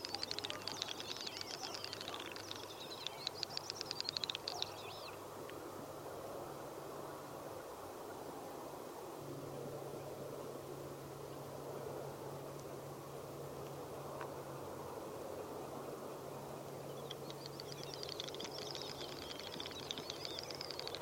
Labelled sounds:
Great Snipe (Gallinago media)
- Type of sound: song